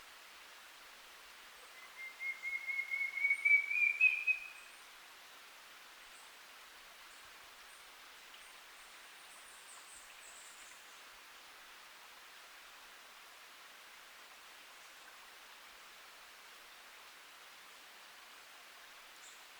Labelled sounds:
Speckle-breasted Antpitta (Cryptopezus nattereri)
- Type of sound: song
- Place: Doutor Pedrinho, Doutor Pedrinho, Santa Catarina, Brazil
- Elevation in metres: 500
- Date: 2016-08-16 17:45